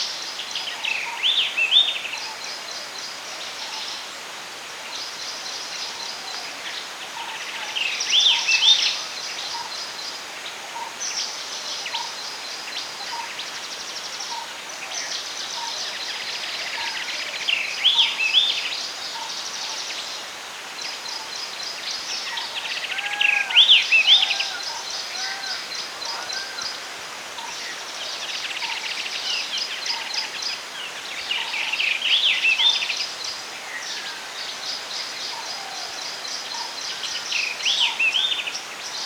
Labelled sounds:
Marshall's Iora (Aegithina nigrolutea)
- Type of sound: song
- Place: Nilgala, Sri Lanka
- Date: 2022-02-28 07:44